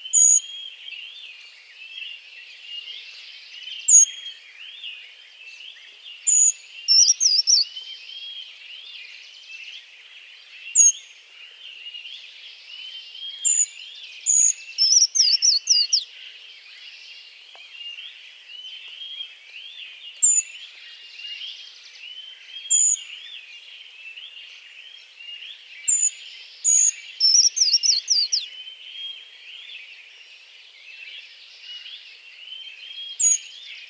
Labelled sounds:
Brown Creeper (Certhia americana)
- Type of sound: song